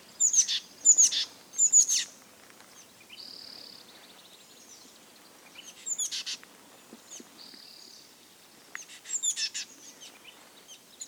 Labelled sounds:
Oak Titmouse (Baeolophus inornatus)